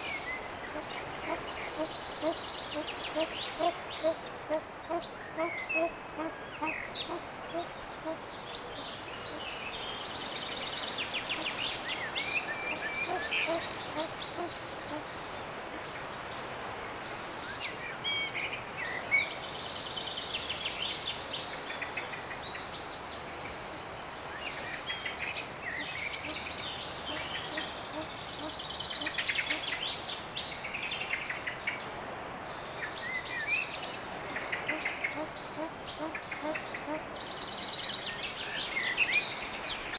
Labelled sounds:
Common Pheasant (Phasianus colchicus)